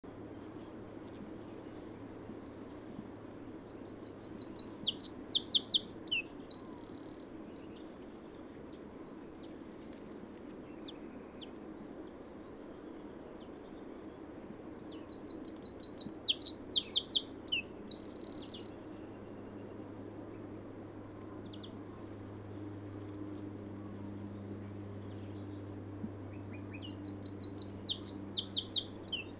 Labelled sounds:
Eurasian Wren (Troglodytes troglodytes)
- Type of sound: song
- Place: 4e Kroon's Polder, Vlieland, Netherlands
- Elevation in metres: 0
- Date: 2010-05-01
- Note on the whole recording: codename individual KP1